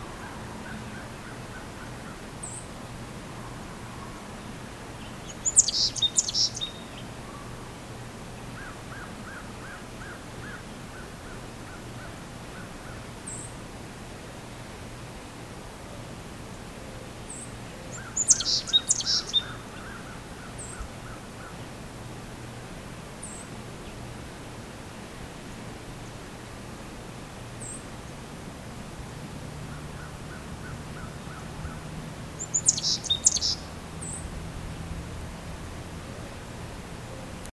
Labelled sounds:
Carolina Chickadee (Poecile carolinensis)
- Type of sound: call